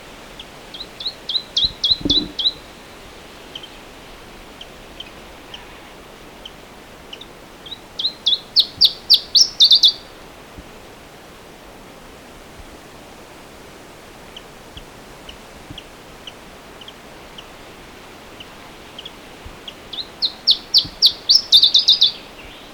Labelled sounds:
Iberian Chiffchaff (Phylloscopus ibericus)
- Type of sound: call, song
- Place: Belfeld, Venlo, Limburg, Netherlands
- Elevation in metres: 60
- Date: 2001-06-04
- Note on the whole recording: Mixed singer: 2 song types recorded, interspersed with calls